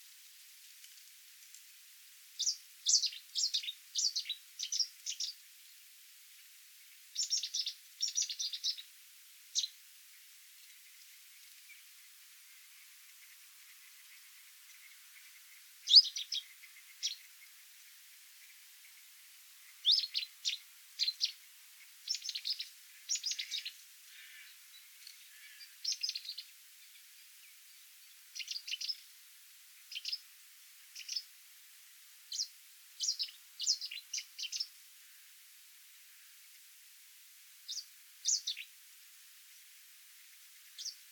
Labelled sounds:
Cetti's Warbler (Cettia cetti)
- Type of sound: song